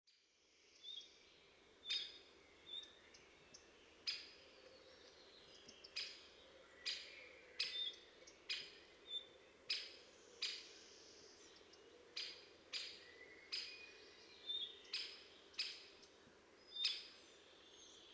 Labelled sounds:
Great Spotted Woodpecker (Dendrocopos major)
- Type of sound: call
- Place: Borgholm Municipality, Kalmar County, Sweden
- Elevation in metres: 0
- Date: 2022-05-23 17:05